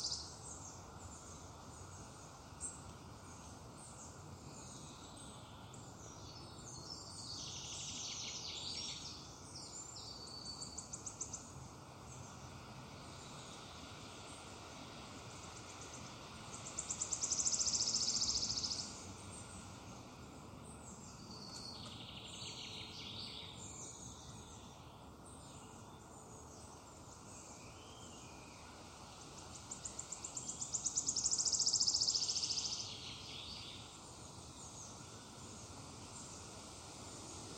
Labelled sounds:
Wood Warbler (Phylloscopus sibilatrix)
- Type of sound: song